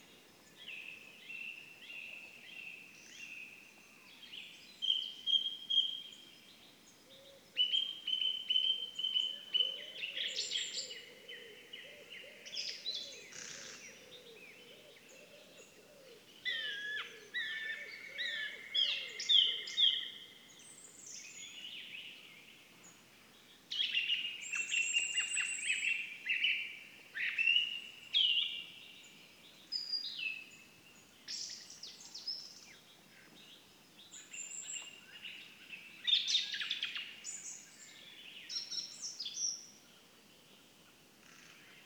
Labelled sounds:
Song Thrush (Turdus philomelos)
- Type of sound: song